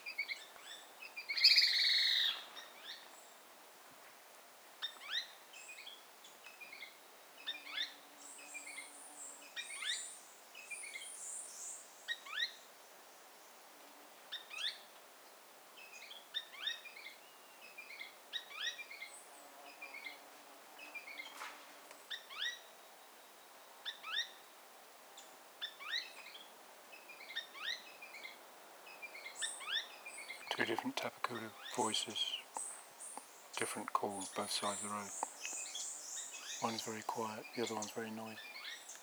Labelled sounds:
Perija Tapaculo (Scytalopus perijanus)
- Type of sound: song